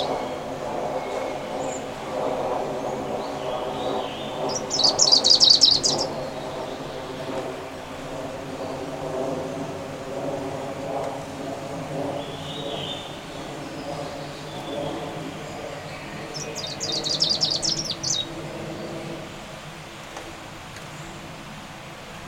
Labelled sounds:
Greenish Warbler (Phylloscopus trochiloides)
- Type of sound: song